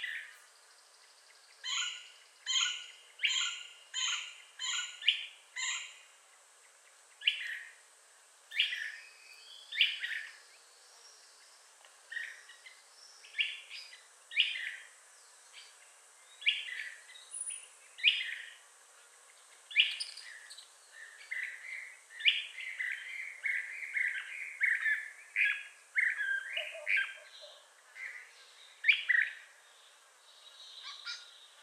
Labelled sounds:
Brown-crested Flycatcher (Myiarchus tyrannulus)